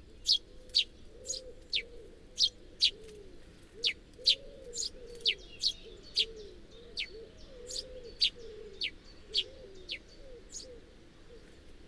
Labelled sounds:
Eurasian Tree Sparrow (Passer montanus)
- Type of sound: call